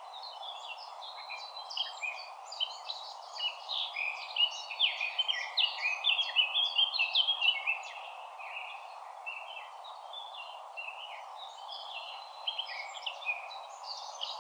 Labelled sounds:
Eurasian Blackcap (Sylvia atricapilla)
- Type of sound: song